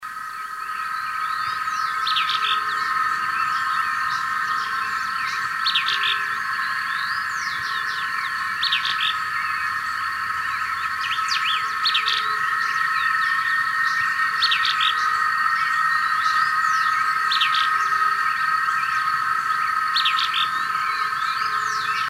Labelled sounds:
Small-billed Elaenia (Elaenia parvirostris)
- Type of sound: dawn song
- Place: Salta: Quebrada de la Horqueta 1, Argentina
- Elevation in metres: 1021
- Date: 2017-12-09 05:53